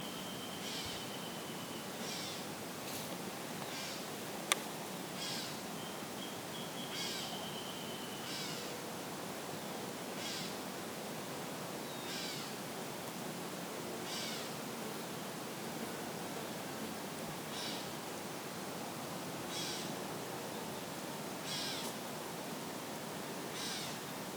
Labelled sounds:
Grey Catbird (Dumetella carolinensis)
- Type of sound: call
- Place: Arcata, Humboldt County, California, United States
- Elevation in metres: 30
- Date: 2016-07-17 17:45